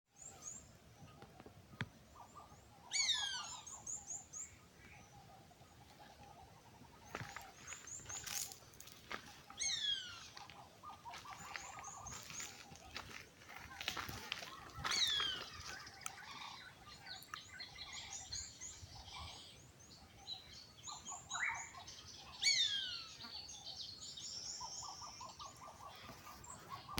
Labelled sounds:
Lizard Buzzard (Kaupifalco monogrammicus)
- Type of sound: call
- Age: juvenile
- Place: Tumu, Sissala West, Upper West Region, Ghana
- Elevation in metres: 320
- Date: 2022-05-18 10:00